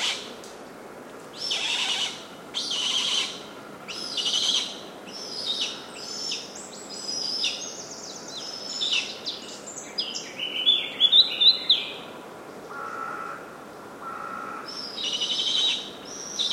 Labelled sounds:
Black Kite (Milvus migrans)